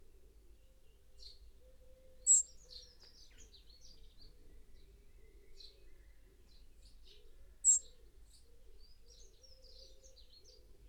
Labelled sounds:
Eurasian Wren (Troglodytes troglodytes)
- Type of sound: call
- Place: Ryedale District (near Helperthorpe), North Yorkshire, England, United Kingdom
- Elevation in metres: 80
- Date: 2015-06-11 05:39